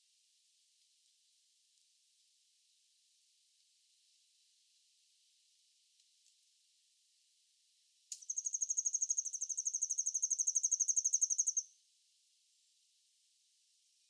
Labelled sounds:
Mountain Pygmy Owl (Glaucidium gnoma)
- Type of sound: begging call
- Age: juvenile
- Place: South Fork Cave Creek Canyon, Chiricahua Mountains, Cochise County, Arizona, United States
- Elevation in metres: 1600
- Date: 2020-07-12 09:16
- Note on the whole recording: 4 m up, giving high-pitched trills, pumping its head and neck; fledged juvenile but not flying with the same assurance as an adult; same territory as the bird just recorded; loudest 2:50 to 3:40; recording varies with my knowledge of where the bird was and which way the bird was facing; interval shortened at 5:59, from the same perch (a louder song at 6:25)